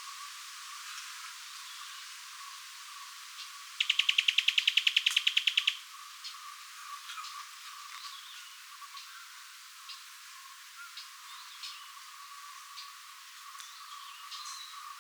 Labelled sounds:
Cuban Tody (Todus multicolor)
- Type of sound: call